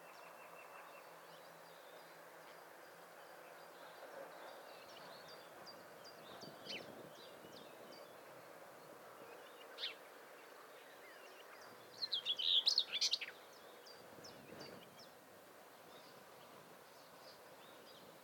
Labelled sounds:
Common Whitethroat (Curruca communis)
- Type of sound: song